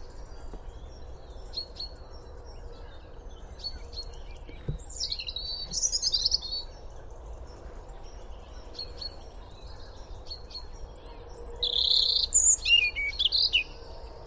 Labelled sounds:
European Robin (Erithacus rubecula)
- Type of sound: song